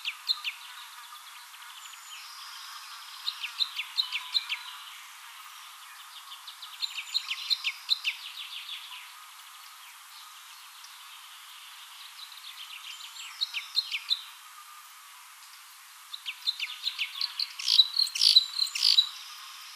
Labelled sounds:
Red Crossbill (Loxia curvirostra)
- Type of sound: song